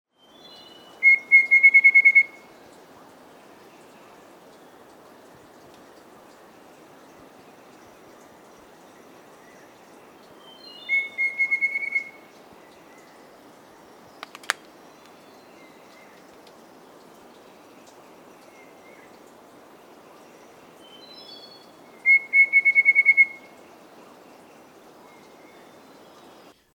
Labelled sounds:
Rufous-capped Babbler (Cyanoderma ruficeps)
- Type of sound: song
- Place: Baihualing, Gaoligong Shan, Yunnan, China
- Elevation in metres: 1700
- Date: 2008-05-23 07:35